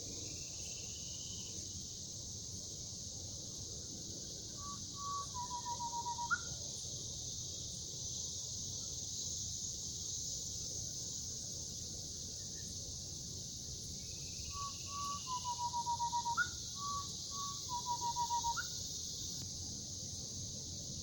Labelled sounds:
Rufous-and-white Wren (Thryophilus rufalbus)
- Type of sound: song